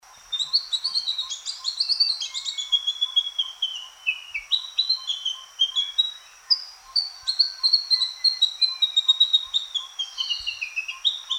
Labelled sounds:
Olive Sunbird (Cyanomitra olivacea)
- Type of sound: song
- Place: Buhoma, Bwindi Impenetrable Forest, Uganda
- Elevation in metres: 1500
- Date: 2015-03-02 09:35